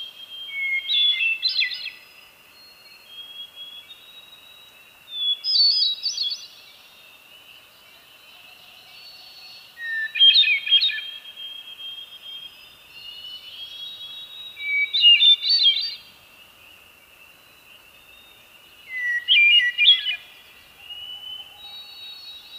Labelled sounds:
Hermit Thrush (Catharus guttatus)
- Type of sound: song